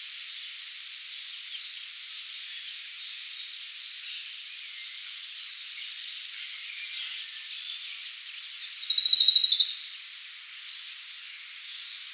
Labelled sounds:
Western Bonelli's Warbler (Phylloscopus bonelli)
- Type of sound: song